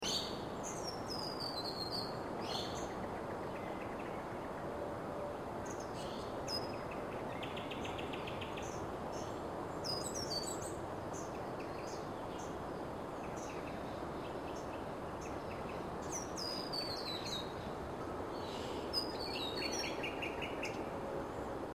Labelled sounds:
Scarlet Myzomela (Myzomela sanguinolenta)
- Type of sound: call
- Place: Tweed Heads South, New South Wales, Australia
- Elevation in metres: 0
- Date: 2014-07-04 09:00
- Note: A bird calling from trees next to mangroves